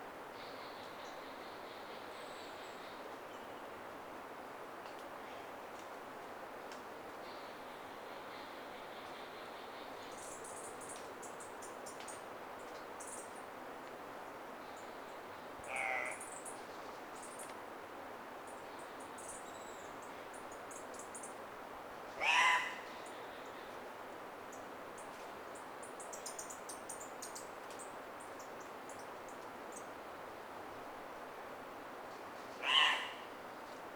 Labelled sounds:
Andean Cock-of-the-rock (Rupicola peruvianus)
- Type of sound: song